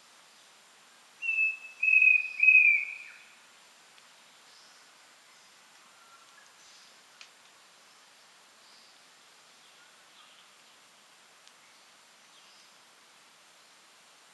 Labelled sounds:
Brush Cuckoo (Cacomantis variolosus)
- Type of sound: song